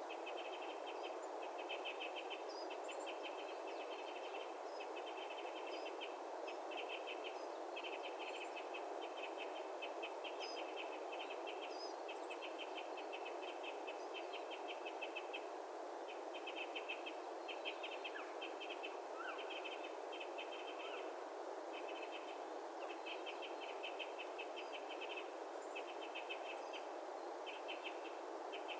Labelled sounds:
Red Crossbill (Loxia curvirostra)
- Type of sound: call